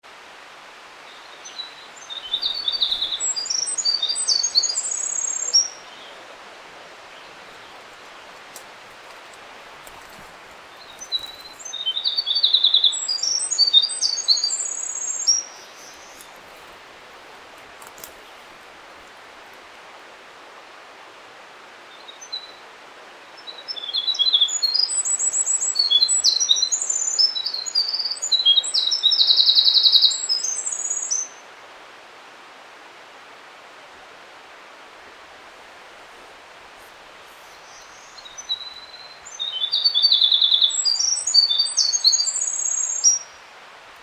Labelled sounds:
Winter Wren (Troglodytes hiemalis)
- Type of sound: song
- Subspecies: pullus
- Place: United States Alum Cave Trail, Great Smoky Mountains National Park, Sevier Co, Tennessee, United States
- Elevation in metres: 1200
- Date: 2013-05-25 09:00